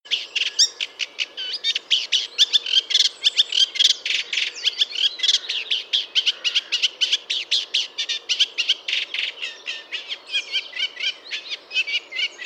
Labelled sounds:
Eurasian Reed Warbler (Acrocephalus scirpaceus)
- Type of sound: song
- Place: Geel, Antwerpen, Vlaanderen, Belgium
- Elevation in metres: 10
- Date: 2020-05-07 06:40